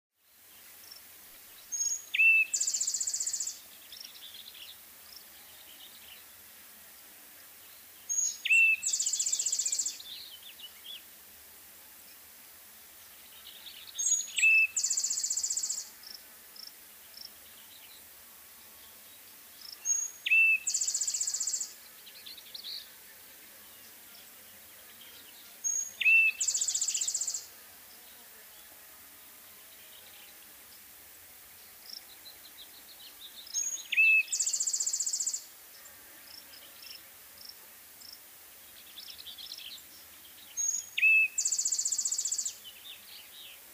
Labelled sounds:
Rufous-winged Sparrow (Peucaea carpalis)
- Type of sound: song
- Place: below Madera Canyon, near Green Valley, Pima County, Arizona, United States
- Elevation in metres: 1100
- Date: 2012-07-24 17:47